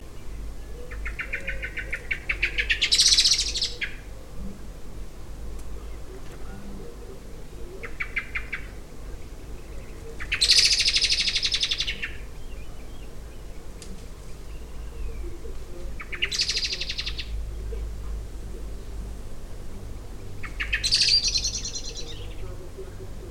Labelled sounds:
Common Blackbird (Turdus merula)
- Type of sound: alarm call
- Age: adult
- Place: Great Britain (near Great Massingham), Norfolk, England, United Kingdom
- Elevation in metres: 80
- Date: 2020-07-06 22:00